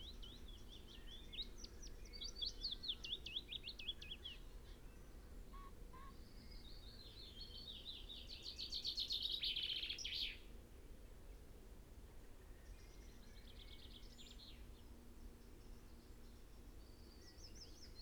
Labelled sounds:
Willow Warbler (Phylloscopus trochilus)
- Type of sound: song
- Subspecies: trochilus
- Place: Ryedale District (near West Lutton), North Yorkshire, England, United Kingdom
- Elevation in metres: 100
- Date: 2022-04-17 07:14